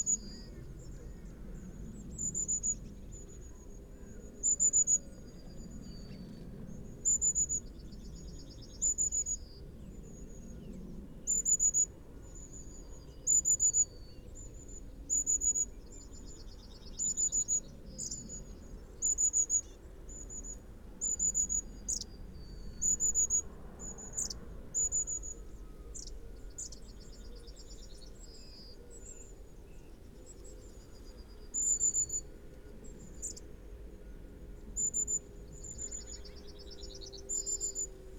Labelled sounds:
Long-tailed Tit (Aegithalos caudatus)
- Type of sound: call
- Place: Ryedale District (near Helperthorpe), North Yorkshire, England, United Kingdom
- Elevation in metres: 80
- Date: 2017-07-21 07:31